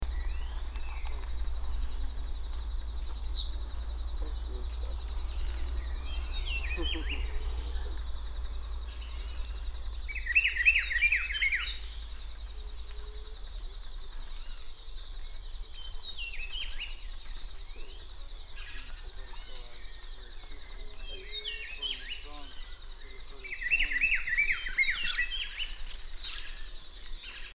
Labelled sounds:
Red-legged Honeycreeper (Cyanerpes cyaneus)
- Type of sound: call
- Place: Eco Finca Luna del Puente, Santa Cruz de Yojoa, Departamento de Cortés, Honduras
- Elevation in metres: 650
- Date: 2019-07-04 06:46